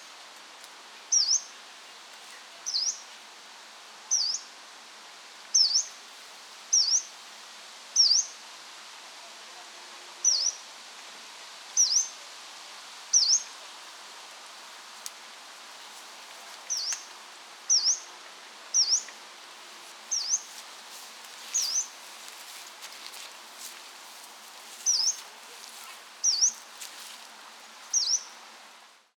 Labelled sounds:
Yellow-browed Warbler (Phylloscopus inornatus)
- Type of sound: call